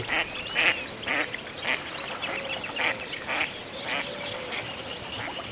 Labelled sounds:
Mallard (Anas platyrhynchos)
- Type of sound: call
- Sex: female
- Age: adult
- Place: Tierra de Barros (near Llera), Badajoz, Extremadura, Spain
- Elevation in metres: 340
- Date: 2020-05-26 10:30